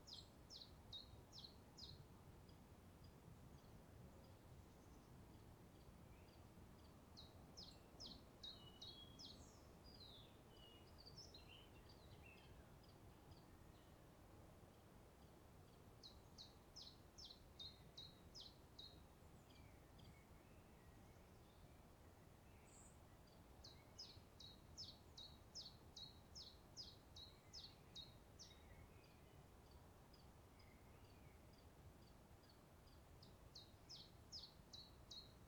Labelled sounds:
Common Chiffchaff (Phylloscopus collybita)